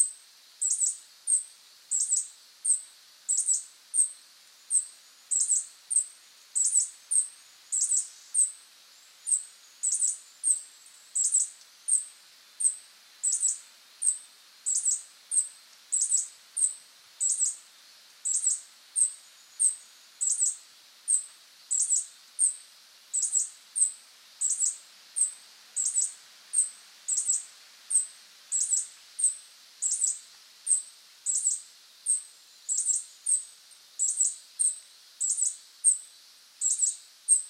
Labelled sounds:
Great-billed Hermit (Phaethornis malaris)
- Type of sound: song